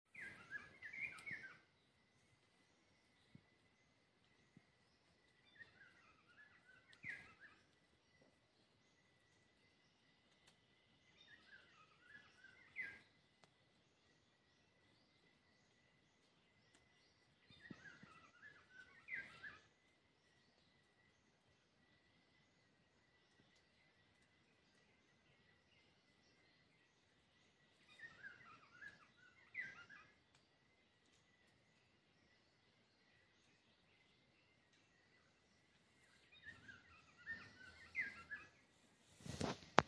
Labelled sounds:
African Hill Babbler (Sylvia abyssinica)
- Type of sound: song
- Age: adult
- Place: Magamba, west usambara, Tanzania
- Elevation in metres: 1700
- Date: 2022-11-12 7:44